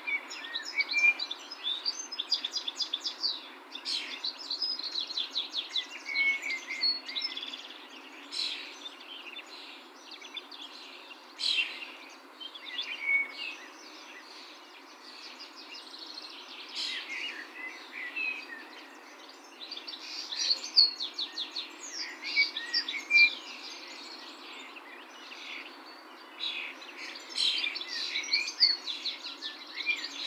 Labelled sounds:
European Goldfinch (Carduelis carduelis)